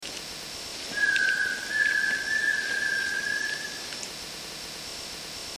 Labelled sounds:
Variegated Tinamou (Crypturellus variegatus)
- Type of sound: song
- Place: Santa Teresa, Espirito Santo, Brazil
- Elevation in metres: 650
- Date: 2013-02-03 08:30